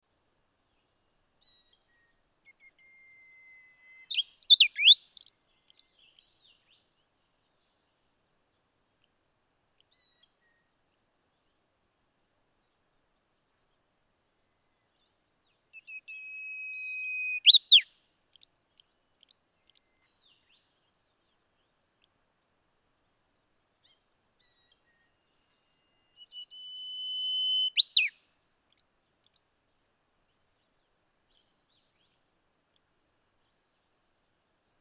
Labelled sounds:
Brown-flanked Bush Warbler (Horornis fortipes)
- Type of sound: song
- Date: 2019-07-05 15:41